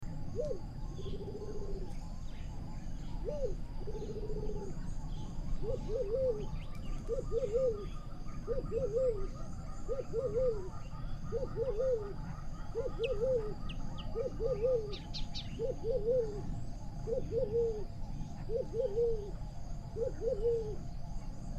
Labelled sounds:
Mourning Collared Dove (Streptopelia decipiens)
- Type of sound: call, song
- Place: Niwadji, Extreme North, Cameroon
- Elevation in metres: 300
- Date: 1997-11-20 06:00
- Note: Group calling